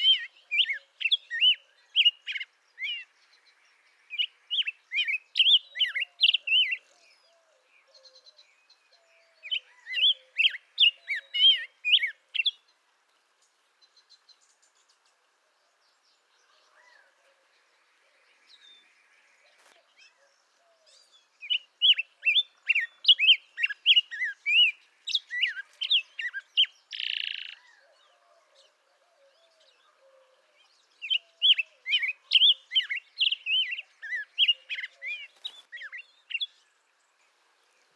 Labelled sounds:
Black-headed Grosbeak (Pheucticus melanocephalus)
- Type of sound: song